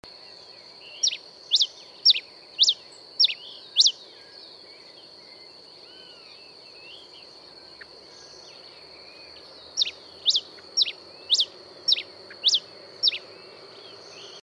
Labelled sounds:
Red Pileated Finch (Coryphospingus cucullatus)
- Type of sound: song
- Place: Iguazu National Park, Misiones, Brazil
- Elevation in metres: 220
- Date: 2001-11-19 05:26